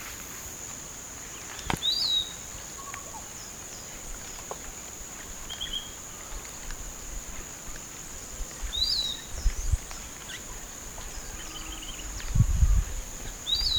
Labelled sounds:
Piratic Flycatcher (Legatus leucophaius)
- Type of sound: song